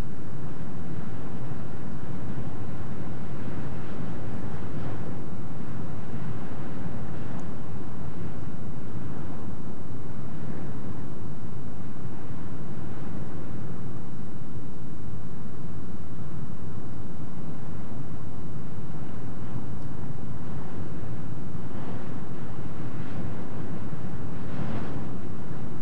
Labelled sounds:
Common Snipe (Gallinago gallinago)
- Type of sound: nocturnal flight call